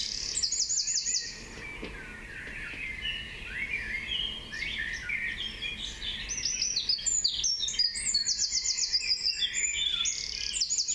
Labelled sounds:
Eurasian Wren (Troglodytes troglodytes)
- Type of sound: song